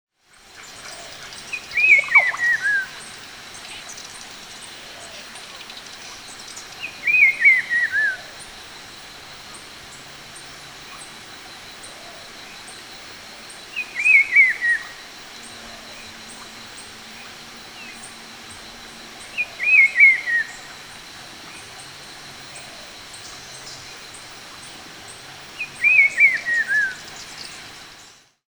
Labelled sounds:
Slate-colored Grosbeak (Saltator grossus)
- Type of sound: song
- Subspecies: grossus
- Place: Wildsumaco, 5km NW Guagua Sumaco, Napo, Ecuador
- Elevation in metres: 1450
- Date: 2011-03-03 10:15